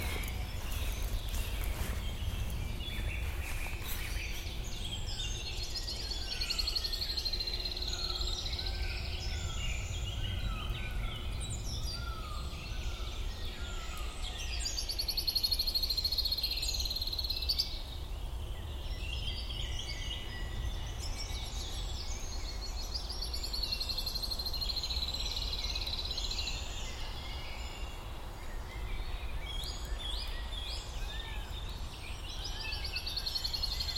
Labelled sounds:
Common Chaffinch (Fringilla coelebs)
- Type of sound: aberrant, song
- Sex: male
- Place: Markelo, Hof van Twente, Overijssel, Netherlands
- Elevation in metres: 30
- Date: 2017-05-23 05:56